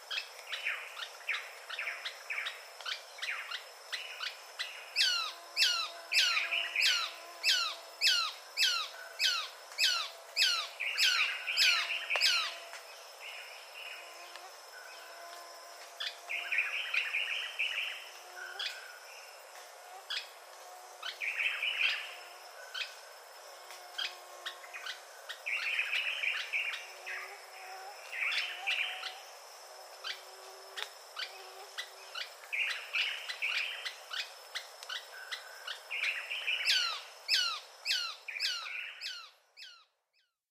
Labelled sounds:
Ochre-bellied Flycatcher (Mionectes oleagineus)
- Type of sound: call